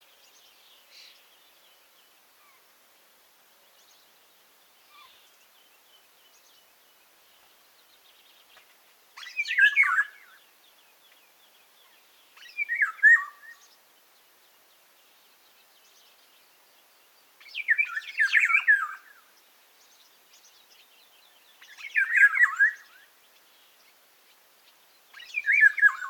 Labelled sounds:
Eurasian Golden Oriole (Oriolus oriolus)
- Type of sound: song
- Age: adult
- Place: Valle del Guadiato (near Villaviciosa de Córdoba), Córdoba, Andalucía, Spain
- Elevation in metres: 320
- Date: 2019-05-20
- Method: in the hand
- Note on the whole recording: dos machos disputándose una higuera. Hábitat de cortijo en ruinas ubicado en un mosaico de bosque mediterráneo y pastizal seco. cerca también hay una charca